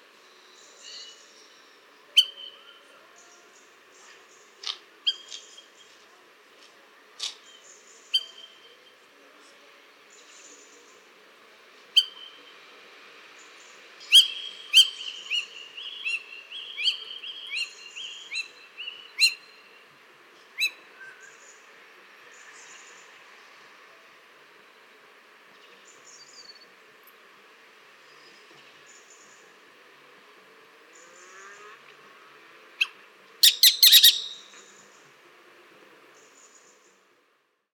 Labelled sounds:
Little Owl (Athene noctua)